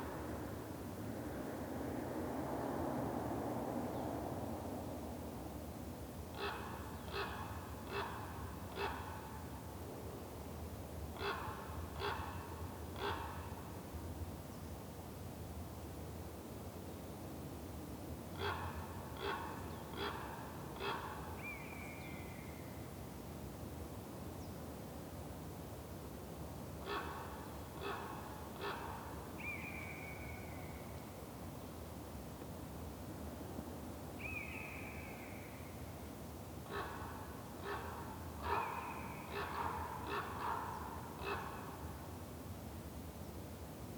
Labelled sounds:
Northern Raven (Corvus corax)
- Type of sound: call